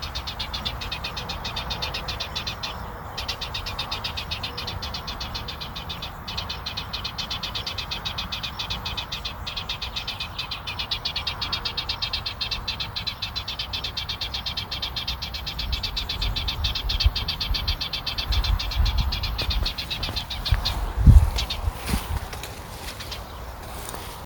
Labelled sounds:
Barred Warbler (Curruca nisoria)
- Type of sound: alarm call